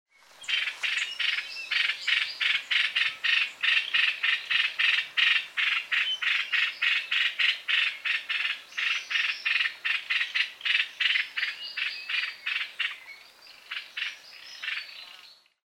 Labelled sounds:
Placid Greenbul (Phyllastrephus placidus)